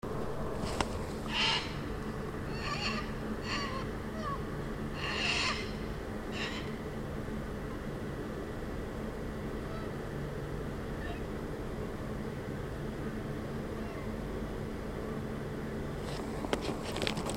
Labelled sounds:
Little Corella (Cacatua sanguinea)
- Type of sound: call
- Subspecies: sanguinea
- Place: Kakadu, West Arnhem Shire, Northern Territory, Australia
- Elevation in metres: 10
- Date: 2013-10-28 11:00